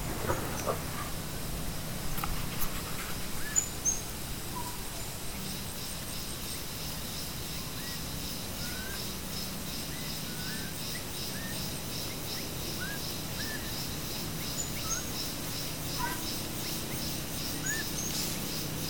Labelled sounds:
Malayan Partridge (Arborophila campbelli)
- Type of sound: call